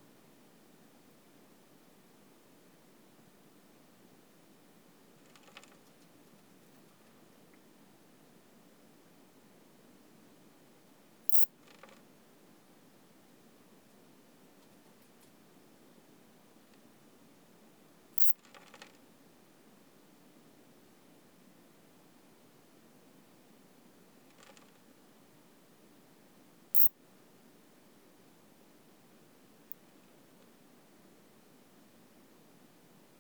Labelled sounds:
Pseudosubria bispinosa
- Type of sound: calling song, rivalry song
- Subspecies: bispinosa
- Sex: male
- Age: adult
- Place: Lampang, Doi Khun Tan, Thailand
- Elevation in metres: 900
- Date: 1994-03-26 22:00
- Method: studio recording